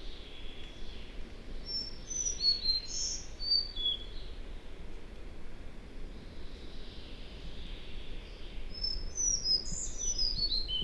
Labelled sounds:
Collared Flycatcher (Ficedula albicollis)